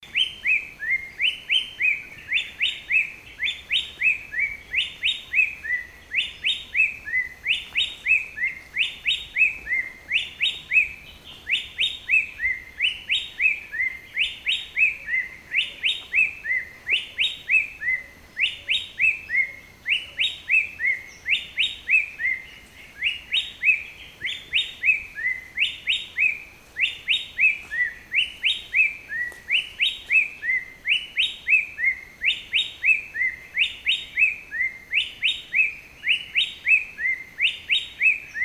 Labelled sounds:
Barred Long-tailed Cuckoo (Cercococcyx montanus)
- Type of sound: song
- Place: Bwindi Impenetrable National Park, Kabale, Western Region, Uganda
- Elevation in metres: 2300
- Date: 2020-03-04 10:00